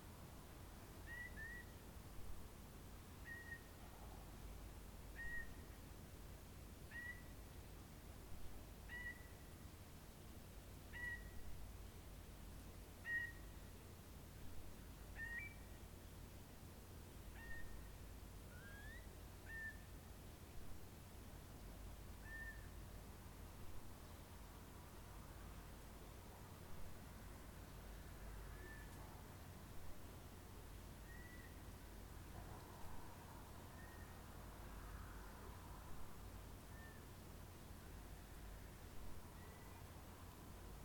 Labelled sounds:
Eurasian Curlew (Numenius arquata)
- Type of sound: nocturnal flight call